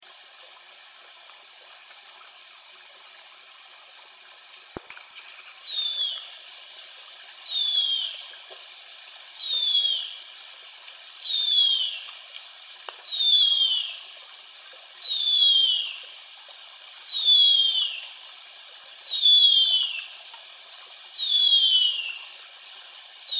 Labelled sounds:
Harpy Eagle (Harpia harpyja)
- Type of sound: song
- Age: juvenile
- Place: Serra do Lajeado, Palmas, Tocantins, Brazil
- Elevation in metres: 650
- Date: 2023-05-01 10:00